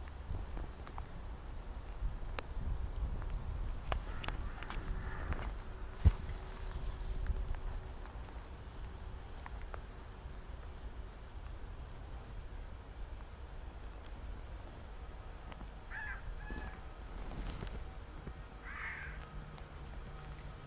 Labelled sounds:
Eurasian Jay (Garrulus glandarius)